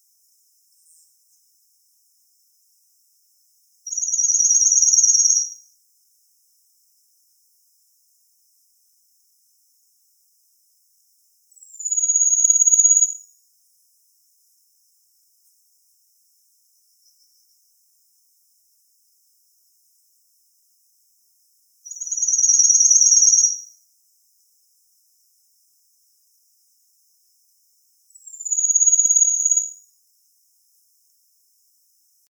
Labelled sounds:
Pale-legged Leaf Warbler (Phylloscopus tenellipes)
- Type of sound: song